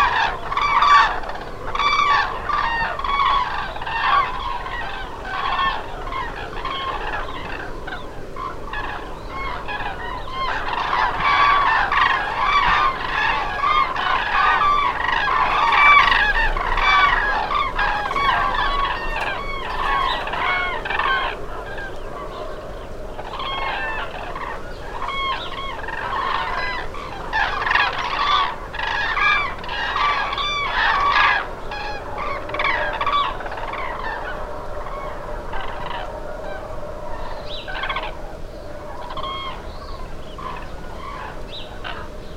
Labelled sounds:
Common Crane (Grus grus)
- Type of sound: flight call